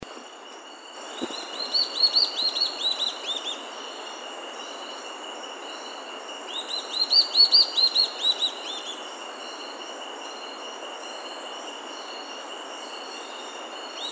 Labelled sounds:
Spot-backed Antbird (Hylophylax naevius)
- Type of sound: song
- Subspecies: naevius
- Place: Voltzberg, Raleighvallen National Park, Suriname
- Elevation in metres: 60
- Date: 2011-03-08 08:00